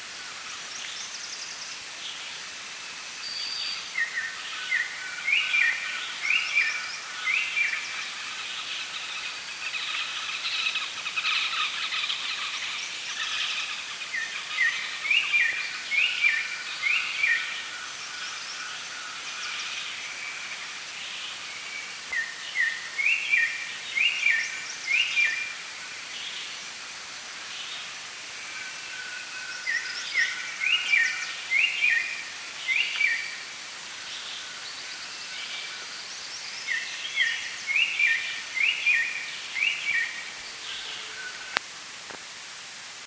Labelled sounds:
Red-crowned Ant Tanager (Habia rubica)
- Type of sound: dawn song